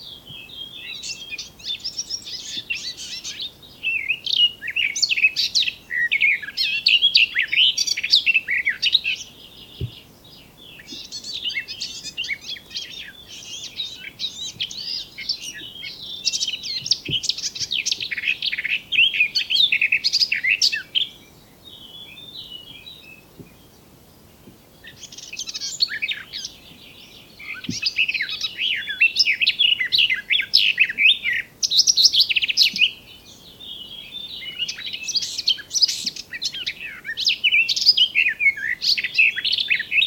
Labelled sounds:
Garden Warbler (Sylvia borin)
- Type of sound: song